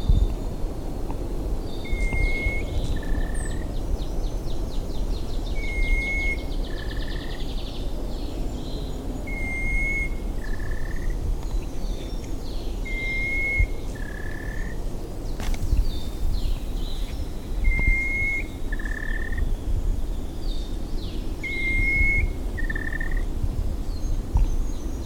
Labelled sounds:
Muisca Antpitta (Grallaria rufula)